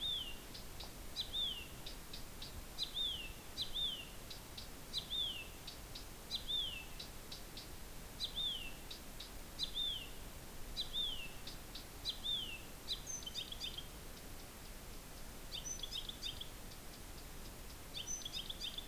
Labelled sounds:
Blyth's Reed Warbler (Acrocephalus dumetorum)
- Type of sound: song